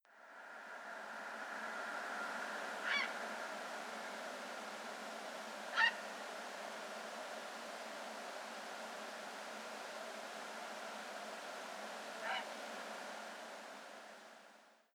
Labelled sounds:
Grey Heron (Ardea cinerea)
- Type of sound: flight call
- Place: Tychy Hetmańska (near Tychy), Tychy, śląskie, Poland
- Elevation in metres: 260
- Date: 2019-04-18 00:17